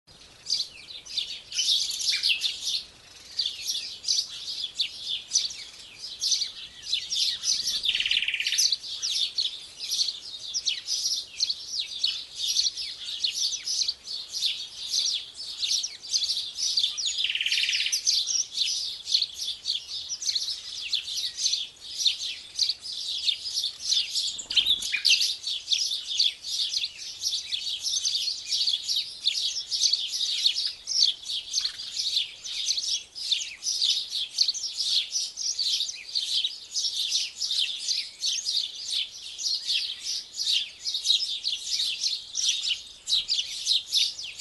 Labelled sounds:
House Sparrow (Passer domesticus)
- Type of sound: alarm call, begging call, call, flight call
- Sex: female, male
- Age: juvenile
- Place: cerca del pantano de la minilla, sevilla, andalucía, Spain
- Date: 2016-06-02
- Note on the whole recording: Parte 2 de 31. Una jornada en una colonia de cría de gorrión común ubicada en el puente que cruza un pequeño arroyo en el campo cerca de una explotación de ganado vacuno. Junto a los gorriones se oyen en segundo plano las especies forestales que comparten este hábitat y también el macho residente de ruiseñor común que vive en la orilla del este arroyo. De vez en cuándo algún depredador hace que todas las aves de la zona prorrumpan en llamadas de alarma. Algún mugido esporádico denota la cercanía de las vacas de esta explotación